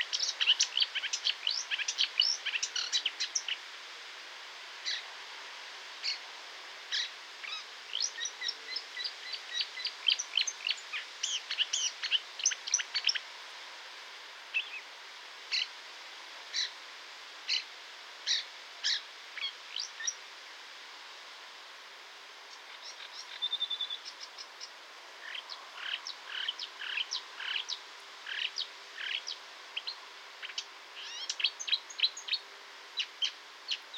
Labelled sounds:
Marsh Warbler (Acrocephalus palustris)
- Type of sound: imitation